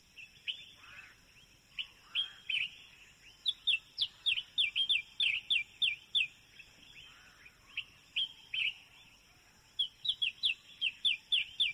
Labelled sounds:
Splendid Sunbird (Cinnyris coccinigastrus)
- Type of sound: song